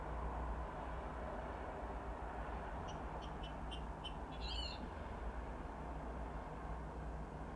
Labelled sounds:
Water Rail (Rallus aquaticus)
- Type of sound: nocturnal flight call
- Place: Jarrow, County Durham, Great Britain, United Kingdom
- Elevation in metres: 30
- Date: 2023-05-24 23:59